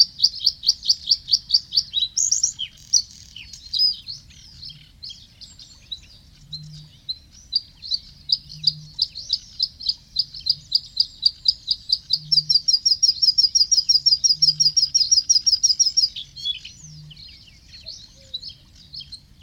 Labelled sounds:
Bluethroat (Luscinia svecica)
- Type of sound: song